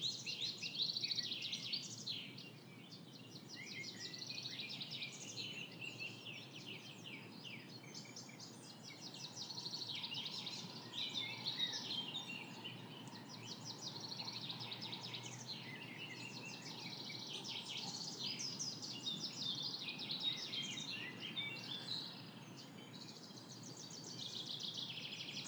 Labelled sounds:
Eurasian Blackcap (Sylvia atricapilla)